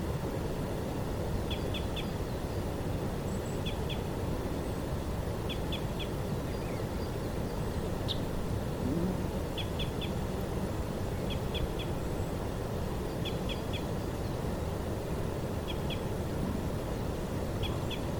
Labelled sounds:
Red Crossbill (Loxia curvirostra)
- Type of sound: call